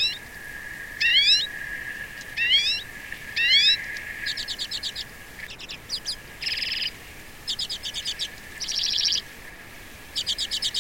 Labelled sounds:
Arctic Redpoll (Acanthis hornemanni)
- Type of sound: song